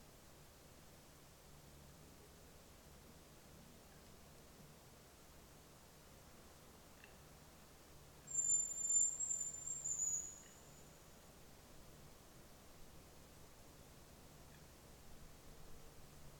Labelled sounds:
Hazel Grouse (Tetrastes bonasia)
- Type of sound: song